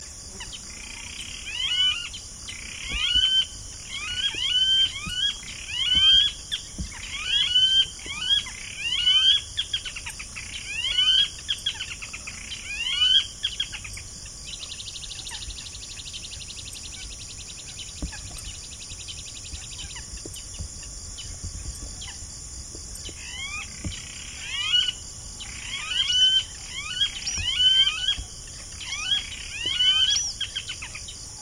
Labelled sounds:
Blackish Rail (Pardirallus nigricans)
- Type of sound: song
- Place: Reserva Ecológica de Guapiaçu, RJ, Brazil
- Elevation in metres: 30
- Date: 2011-05-09 12:57